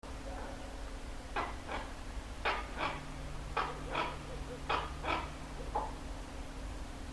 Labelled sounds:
Western Cattle Egret (Bubulcus ibis)
- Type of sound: call
- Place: frontera, cádiz, andalucía, Spain
- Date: 2017-03-01